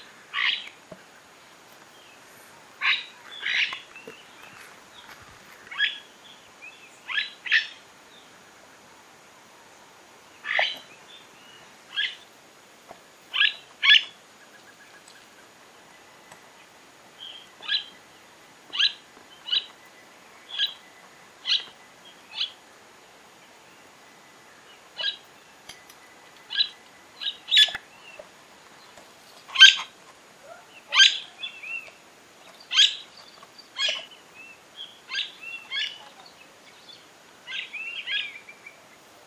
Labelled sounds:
Scaly-headed Parrot (Pionus maximiliani)
- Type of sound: song